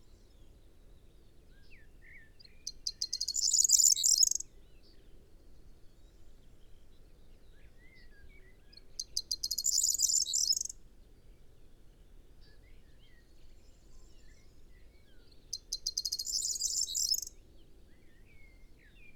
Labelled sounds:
Corn Bunting (Emberiza calandra)
- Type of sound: song